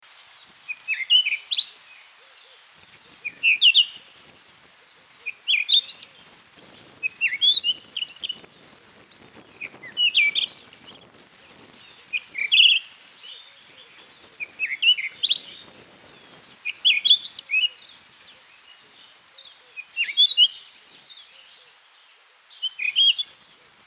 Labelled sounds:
Cape Robin-Chat (Cossypha caffra)
- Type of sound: song
- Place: Greater Hermanus (near Stanford), Overberg District Municipality, Western Cape, South Africa
- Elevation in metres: 20
- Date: 2018-07-29 12:03
- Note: A Cape Robin-Chat along a river; I filtered out some of the lower-frequency river sound, but otherwise left the recording alone